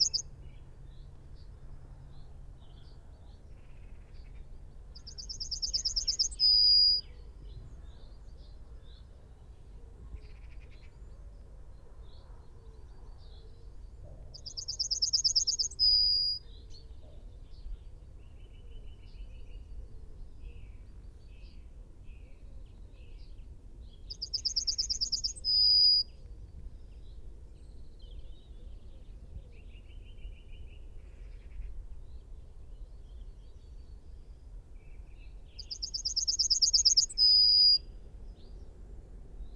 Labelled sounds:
Yellowhammer (Emberiza citrinella)
- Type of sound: song